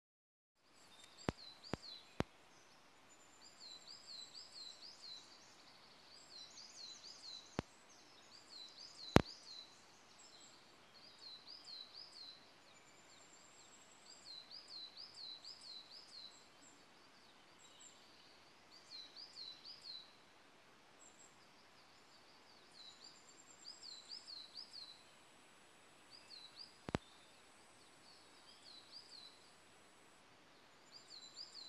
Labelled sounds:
Coal Tit (Periparus ater)
- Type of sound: song
- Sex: male
- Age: adult
- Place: Üçsaray, Ulus, Bartın, Turkey
- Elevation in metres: 1600
- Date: 2017-05-09 10:40